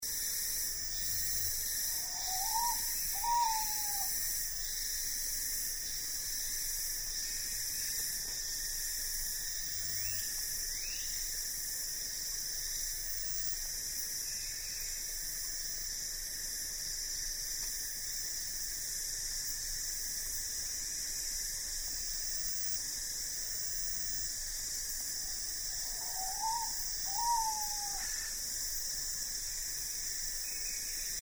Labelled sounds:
Sula Pitta (Erythropitta dohertyi)
- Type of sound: song
- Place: Indonesia north-east of Kawalu, Peleng (site 2), Indonesia
- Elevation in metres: 40
- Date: 2011-06-26 09:00